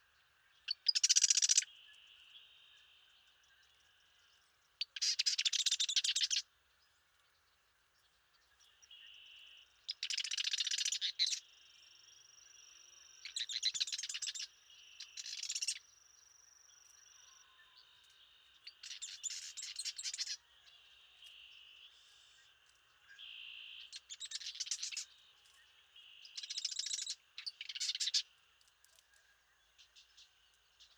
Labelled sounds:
Marsh Wren (Cistothorus palustris)
- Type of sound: song